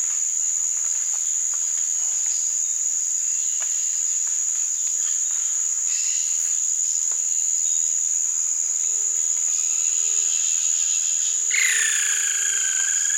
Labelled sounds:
Zimmer's Woodcreeper (Dendroplex kienerii)
- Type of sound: song